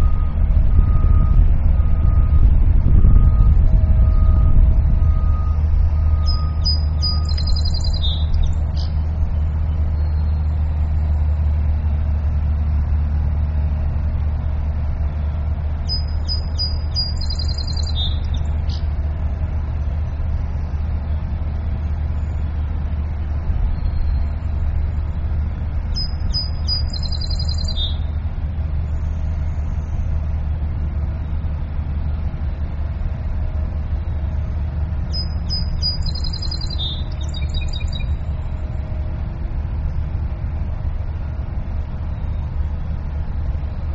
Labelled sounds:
Song Sparrow (Melospiza melodia)
- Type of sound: song